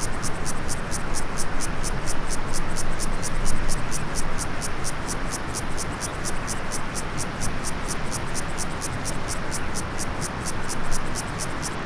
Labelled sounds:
Gomphocerus sibiricus
- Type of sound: calling song